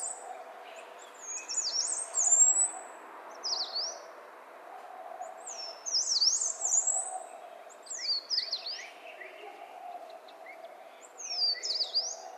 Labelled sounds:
Yellow-browed Warbler (Phylloscopus inornatus)